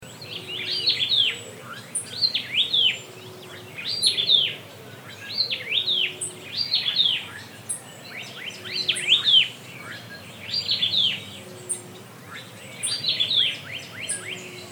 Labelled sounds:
Puerto Rican Vireo (Vireo latimeri)
- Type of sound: song
- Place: Maricao State Forest, Maricao, Puerto Rico
- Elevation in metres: 750
- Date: 2014-03-09 08:30
- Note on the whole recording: Pair of birds down a steep vegetated hillside out of view. Signal amplified a few dB, and noise below 100Hz filtered. Quality diminished through the cut. Habitat is humid montane forest